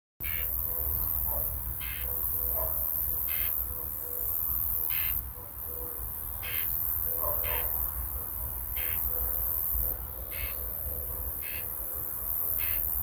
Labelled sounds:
Red-backed Shrike (Lanius collurio)
- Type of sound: alarm call
- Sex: male
- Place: Osijek, Općina Osijek, Osječko-baranjska županija, Croatia
- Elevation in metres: 50
- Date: 2021-07-05 10:30